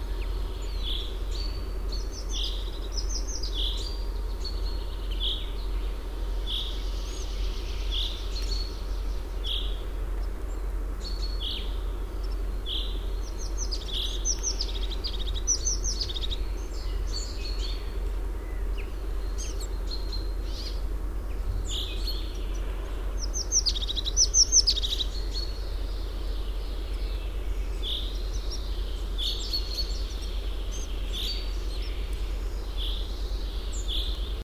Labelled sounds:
European Crested Tit (Lophophanes cristatus)